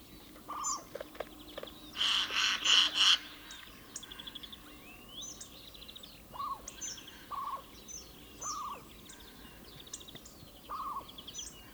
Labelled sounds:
Eurasian Jay (Garrulus glandarius)